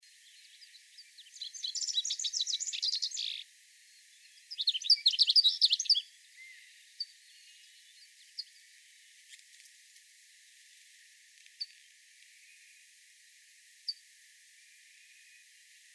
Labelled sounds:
Bell's Sparrow (Artemisiospiza belli)
- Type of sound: call, song
- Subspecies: belli
- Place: Lake Hodges, San Diego, California, United States
- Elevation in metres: 100
- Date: 1995-04-09
- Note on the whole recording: 3rd recording of this individual, and consists of two cuts in a row; includes some calls